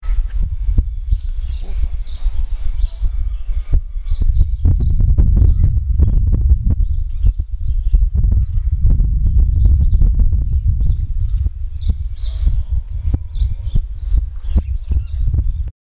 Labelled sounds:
Saffron Finch (Sicalis flaveola)
- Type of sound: call
- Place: Iporá, State of Goiás, Brazil
- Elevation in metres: 600
- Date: 2019-07-06 07:57